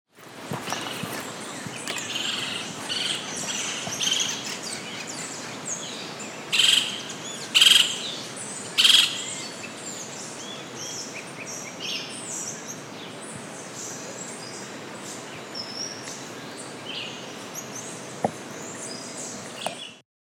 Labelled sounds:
Red-crowned Woodpecker (Melanerpes rubricapillus)
- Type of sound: call, song
- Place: Shurland James Hummingbird Nature Park, Eastern Tobago, Trinidad & Tobago
- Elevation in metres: 360
- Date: 2019-02-23 10:30
- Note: Natural vocalizations from a pair in subcanopy of disturbed humid forest around gap